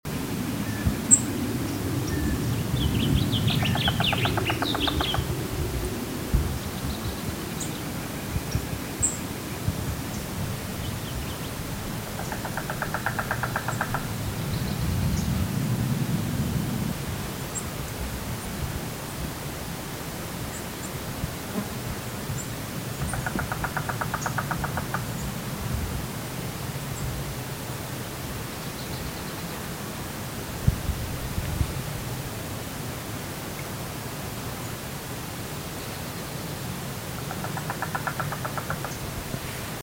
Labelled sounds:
Yellow-billed Cuckoo (Coccyzus americanus)
- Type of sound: song
- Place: Las Cienegas Fortyniner Wash, Pima County, Arizona, United States
- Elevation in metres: 1300
- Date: 2016-08-30 07:00
- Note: Riparian forest in desert grassland with mesquite studded landscape. I was approximately within 30 meters of the bird. I think it was 4 meters or so off the ground up in a tree. The audio was not altered. The cuckoo gives a low knocking call at 0:03, :11, :23, :38 seconds. I think this type of call is a cautious warning call given from one alert adult to it's mate. Not sure if it is a female or male adult